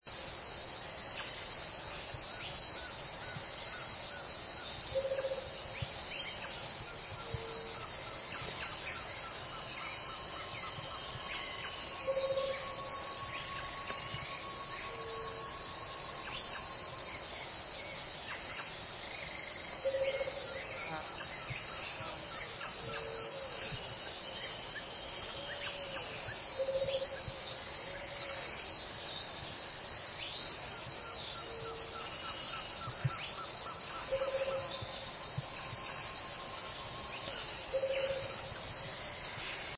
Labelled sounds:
Rufous-capped Motmot (Baryphthengus ruficapillus)
- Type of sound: call, song
- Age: adult
- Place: Sendero Yacaratia, Iguazu National Park, Misiones, Argentina
- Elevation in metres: 220
- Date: 1999-11-02 07:00
- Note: Morning songs or calls of a motmot of unknown sex. Identified by Guardaparque Julián Alonso